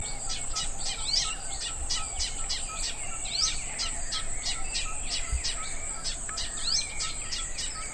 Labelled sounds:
Pygmy Sunbird (Hedydipna platura)
- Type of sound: alarm call, call
- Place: West Gonja, Northern Region, Ghana
- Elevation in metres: 190
- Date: 2016-11-20 08:00